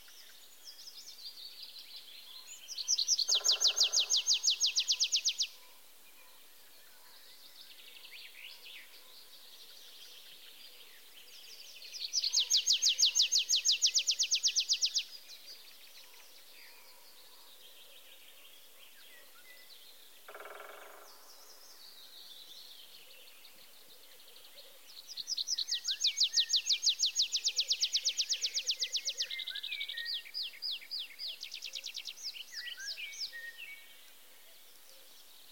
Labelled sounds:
Tree Pipit (Anthus trivialis)
- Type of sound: song